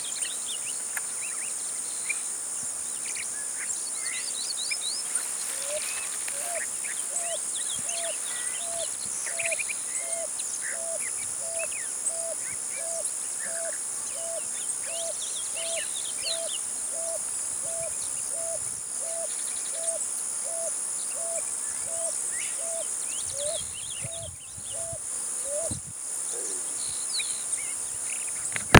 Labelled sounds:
Plain-breasted Ground Dove (Columbina minuta)
- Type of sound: song
- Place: Emiliano Zapata, Veracruz, Mexico
- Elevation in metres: 950
- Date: 2016-07-09 09:30
- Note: Recording unmodified. Bird ~2.5 m above ground in small dead tree (heavily disturbed SDF)